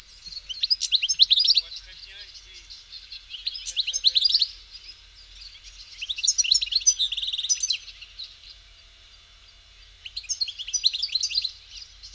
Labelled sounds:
European Goldfinch (Carduelis carduelis)
- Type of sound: song
- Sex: male
- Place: Emek Hulah, Tzfat, North District, Israel
- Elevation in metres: 60
- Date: 2019-03-26 08:30